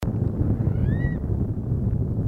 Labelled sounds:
Eurasian Curlew (Numenius arquata)
- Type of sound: call
- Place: Kitanakagusuku, Okinawa Prefecture, Japan
- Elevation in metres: 10
- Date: 2014-08-24 11:00